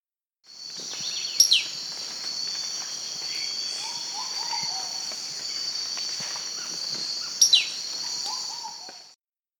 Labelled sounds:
Golden-headed Manakin (Ceratopipra erythrocephala)
- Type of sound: call
- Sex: female
- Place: BDFFP, Amazonas state, Brazil
- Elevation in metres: 110